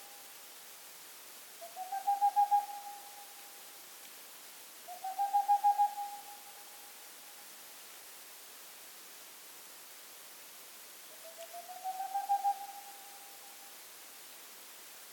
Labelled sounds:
Boreal Owl (Aegolius funereus)
- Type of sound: song